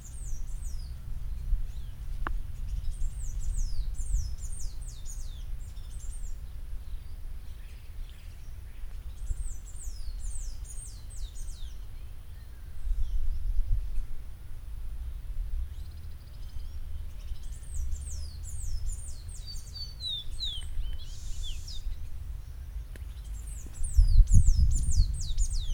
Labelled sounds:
Palm Tanager (Thraupis palmarum)
- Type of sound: song